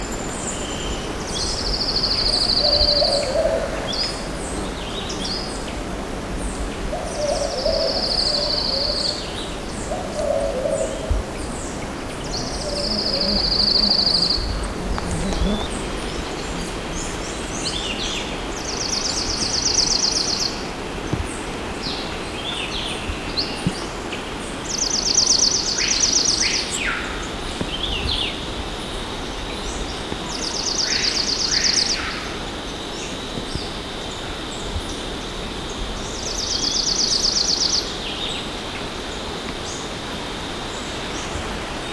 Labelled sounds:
Tooth-billed Wren (Odontorchilus cinereus)
- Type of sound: song
- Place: Noel Kempff Mercado National Park, El Ecanto, Bolivia
- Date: 2002-10-31 10:15
- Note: Perch height 30 m. Distance to mike: 30 m. series of songs. Habitat: Evergreen lowland forest, Terra firme forest. Ref: NKM03A110